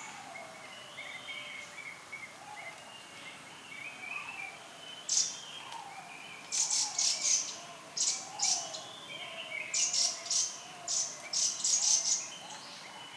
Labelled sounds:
Yellow-bellied Warbler (Abroscopus superciliaris)